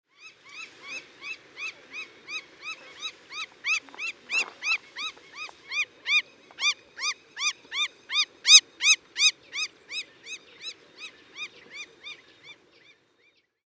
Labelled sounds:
African Wattled Lapwing (Vanellus senegallus)
- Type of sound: alarm call
- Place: Brenu beach road, Ghana
- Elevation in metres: 10
- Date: 2017-11-09 16:42